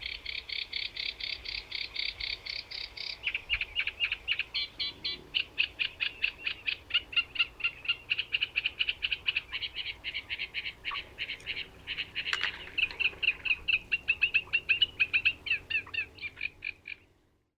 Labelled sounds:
Eurasian Reed Warbler (Acrocephalus scirpaceus)
- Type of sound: song